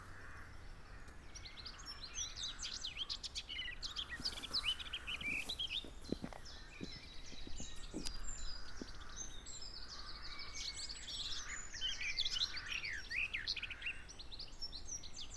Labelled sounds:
Garden Warbler (Sylvia borin)
- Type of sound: song
- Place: Great Britain (near Over Haddon), Derbyshire, England, United Kingdom
- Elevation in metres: 240
- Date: 2021-05-09 07:30